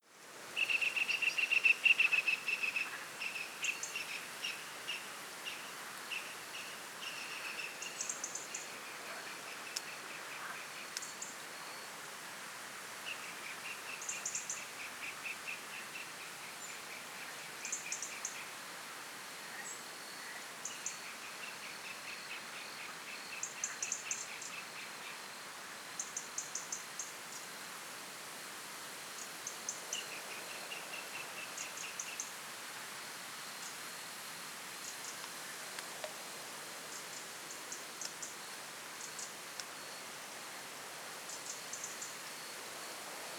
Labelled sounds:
White-throated Kingfisher (Halcyon smyrnensis)
- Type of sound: call
- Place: Yumurtalık Lagünleri Milli Parkı (Halep çamı ormanı), Adana, Turkey
- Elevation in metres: 0
- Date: 2020-12-14 07:20